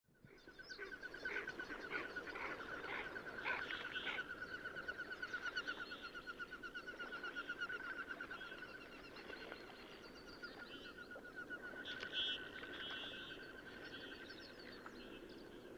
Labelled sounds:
Common Goldeneye (Bucephala clangula)
- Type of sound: call, song, wingbeats
- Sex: female, male
- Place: Amperna, Brevik, Västergötland, Sweden
- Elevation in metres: 90
- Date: 2016-03-20 08:11